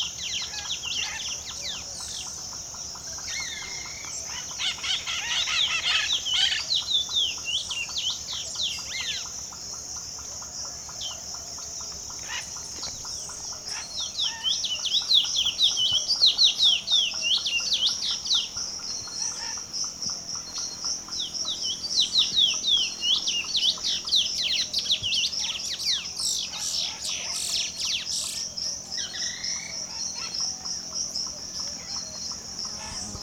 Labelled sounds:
Chestnut-bellied Seed Finch (Sporophila angolensis)
- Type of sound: song